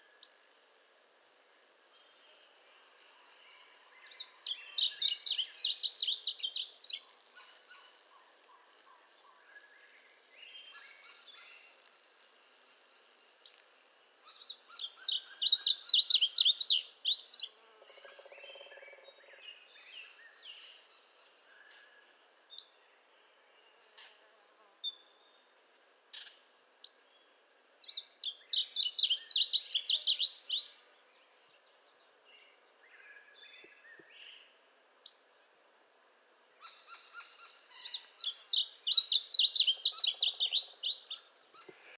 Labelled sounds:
Varied Bunting (Passerina versicolor)